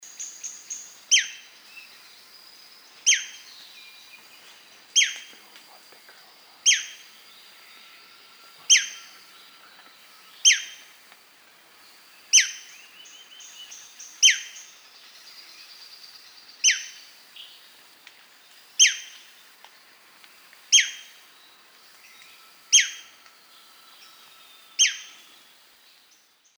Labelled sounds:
Russet-winged Spadebill (Platyrinchus leucoryphus)
- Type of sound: call
- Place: Reserva Biológica A. Ruschi, ES, Brazil
- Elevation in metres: 750
- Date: 1998-10-27 07:35
- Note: Tall humid montane forest with open understorey